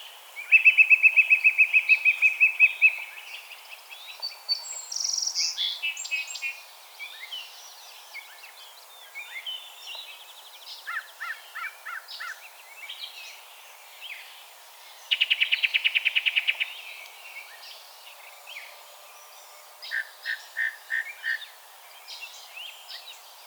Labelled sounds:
Yellow-breasted Chat (Icteria virens)
- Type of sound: song